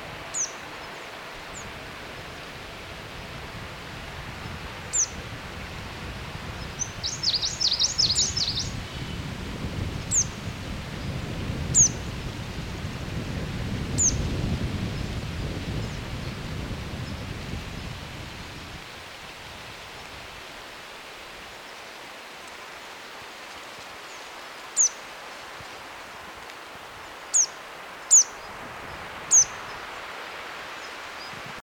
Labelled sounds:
Yellow-bellied Flowerpecker (Dicaeum melanozanthum)
- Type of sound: call